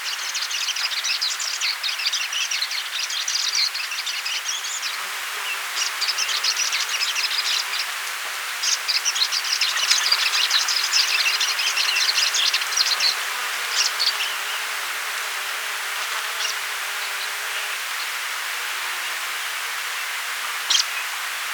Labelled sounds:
Grey-breasted Prinia (Prinia hodgsonii)
- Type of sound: song